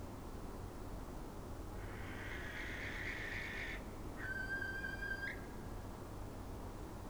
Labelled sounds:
Western Barn Owl (Tyto alba)
- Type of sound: call, song
- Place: Kerlouan, France
- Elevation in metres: 10
- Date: 2024-04-22 01:30